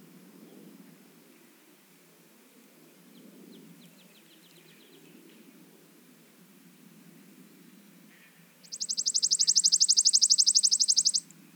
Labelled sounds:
Chipping Sparrow (Spizella passerina)
- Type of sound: song